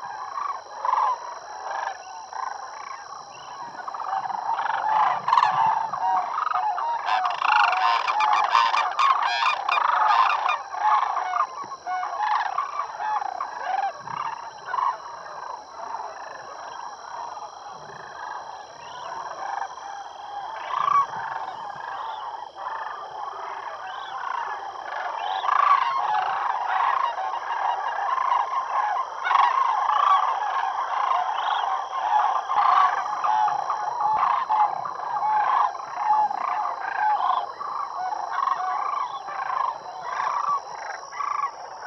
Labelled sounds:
Sandhill Crane (Antigone canadensis)
- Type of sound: call